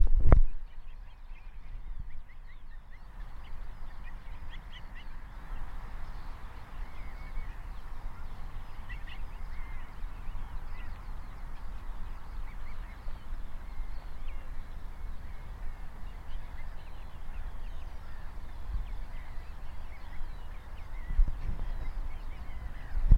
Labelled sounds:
Common Pochard (Aythya ferina)
- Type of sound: courtship
- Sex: female, male
- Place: Gmina Jutrosin, Rawicz County, Greater Poland Voivodeship, Poland
- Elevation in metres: 100
- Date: 2017-04-09 08:30